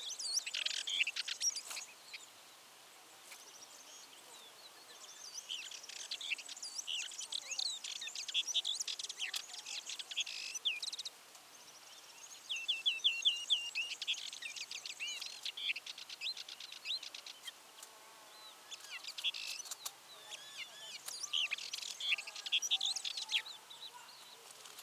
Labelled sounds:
Sardinian Warbler (Curruca melanocephala)